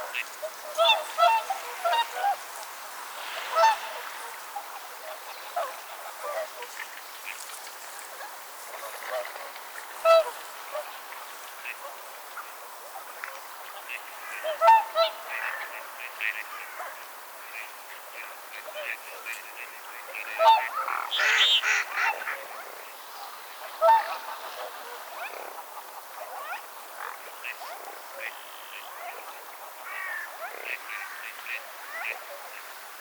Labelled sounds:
Whooper Swan (Cygnus cygnus)